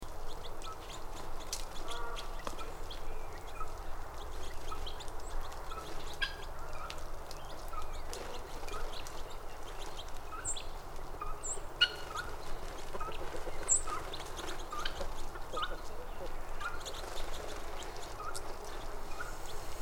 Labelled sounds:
Red Crossbill (Loxia curvirostra)
- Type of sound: call, flight call
- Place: Hovey Rd, Central Saanich, Vancouver Island, BC, Canada
- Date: 2013-01-26 12:47